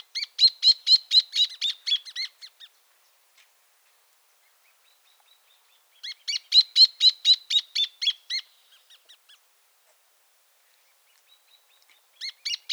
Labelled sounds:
Streak-fronted Thornbird (Phacellodomus striaticeps)
- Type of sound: song